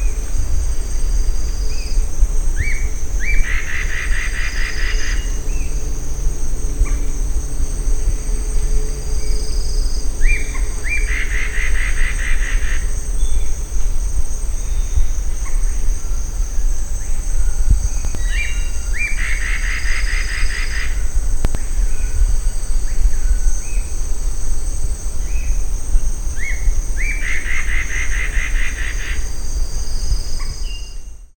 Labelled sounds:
Pearly Antshrike (Megastictus margaritatus)
- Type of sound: song